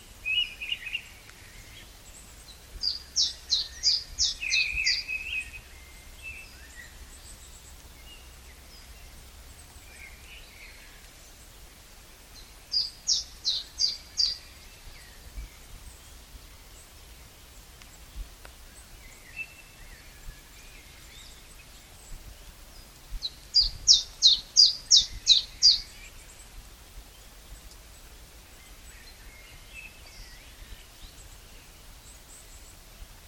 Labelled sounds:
Common Chiffchaff (Phylloscopus collybita)
- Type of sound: song